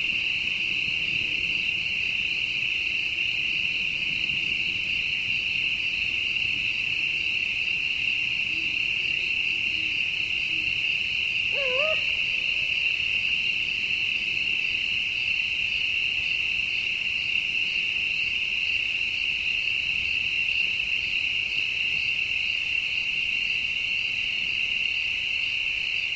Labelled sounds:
Great Horned Owl (Bubo virginianus)
- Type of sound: call